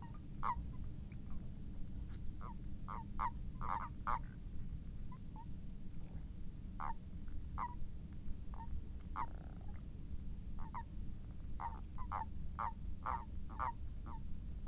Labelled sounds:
Common Toad (Bufo bufo)
- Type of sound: advertisement call